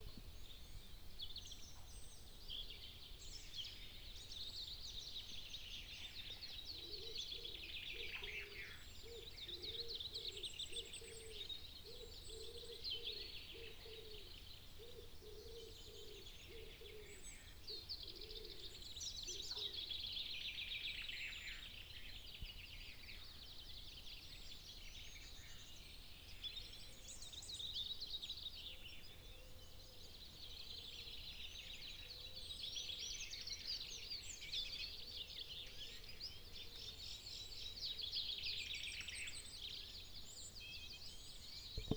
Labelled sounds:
Common Wood Pigeon (Columba palumbus)
- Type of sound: song
- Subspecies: azorica
- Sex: male
- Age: adult
- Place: Santa Bárbara (near São Bartolomeu de Regatos), Angra do Heroísmo, Azores, Portugal
- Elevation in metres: 650
- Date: 2023-04-12 08:12